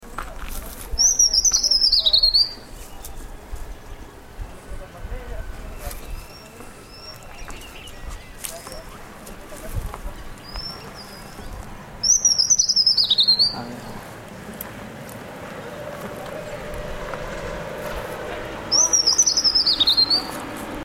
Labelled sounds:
Scaly-breasted Cupwing (Pnoepyga albiventer)
- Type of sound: song
- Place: Sat Tal, Naini Tal area, Uttarakhand, India
- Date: 2011-02-02